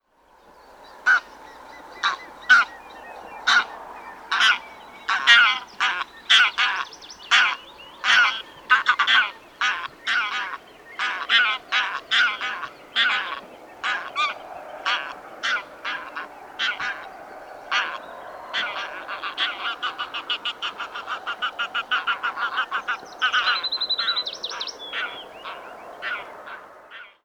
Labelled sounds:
Greylag Goose (Anser anser)
- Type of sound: flight call
- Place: Klo, Øksnes, Nordland, Norway
- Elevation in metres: 0
- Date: 2021-06-11 12:50